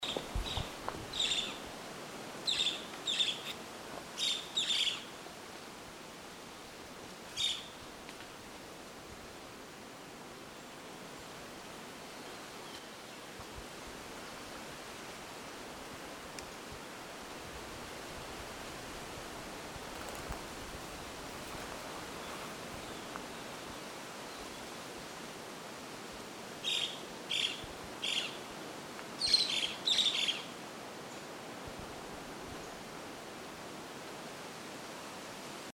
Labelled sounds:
Boat-billed Flycatcher (Megarynchus pitangua)
- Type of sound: call, interaction call
- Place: El Caucho, Tumbes reserved zone, Peru
- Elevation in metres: 550
- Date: 2009-06-11 08:34